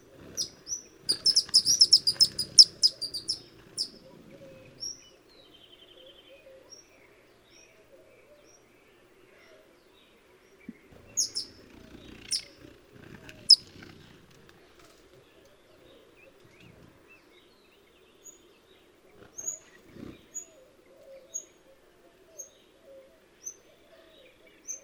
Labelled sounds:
Blue-throated Mountaingem (Lampornis clemenciae)
- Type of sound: call